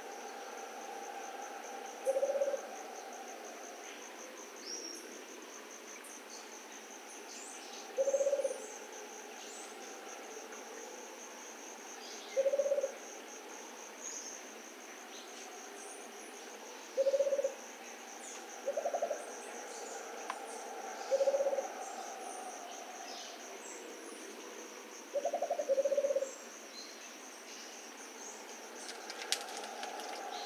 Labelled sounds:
Rufous-capped Motmot (Baryphthengus ruficapillus)
- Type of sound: song